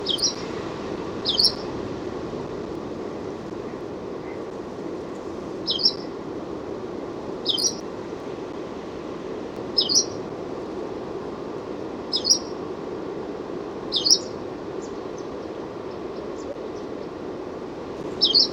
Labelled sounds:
Hume's Leaf Warbler (Phylloscopus humei)
- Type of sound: call
- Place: Arrondissement de la Rochelle (near Saint-Clément-des-Baleines), Charente-Maritime, Nouvelle-Aquitaine, France
- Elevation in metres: 0
- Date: 2022-02-20 09:30